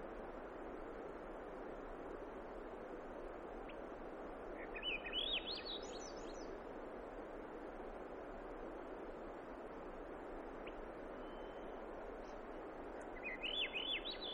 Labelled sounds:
Swainson's Thrush (Catharus ustulatus)
- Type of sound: song